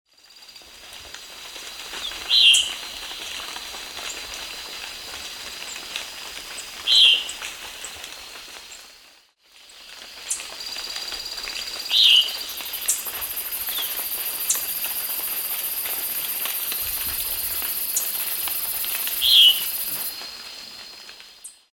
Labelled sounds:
Thick-billed Euphonia (Euphonia laniirostris)
- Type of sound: call
- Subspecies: hypoxantha
- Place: El Oro: Reserva Buenaventura 9 km WNW Piñas, Ecuador
- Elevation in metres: 900
- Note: Moore et al. 2013: Bird Sounds of Ecuador DVD Second interval shortened